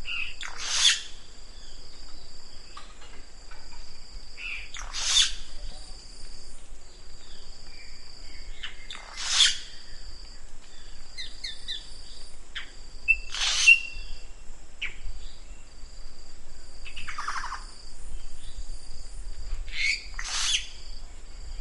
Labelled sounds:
Yellow-rumped Cacique (Cacicus cela)
- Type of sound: song